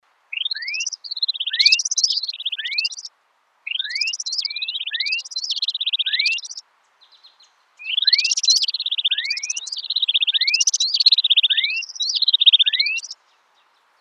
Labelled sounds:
Hunter's Cisticola (Cisticola hunteri)
- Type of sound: duet, song
- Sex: female, male
- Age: adult
- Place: North Kinangop (near Ndunyu Njeru), North Kinangop, Nyandarua County, Kenya
- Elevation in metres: 2400
- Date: 2007-11-12 10:30